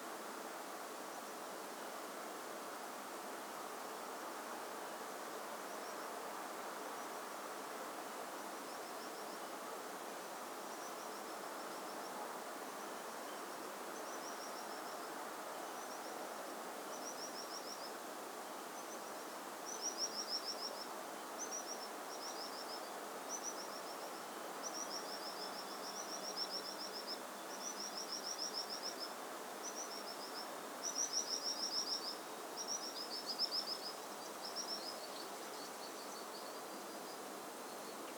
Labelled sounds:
Common Sandpiper (Actitis hypoleucos)
- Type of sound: call, flight call, nocturnal flight call
- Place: Knott End-on-Sea, Fylde, Lancashire, England, United Kingdom
- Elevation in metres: 0
- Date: 2020-08-18 22:13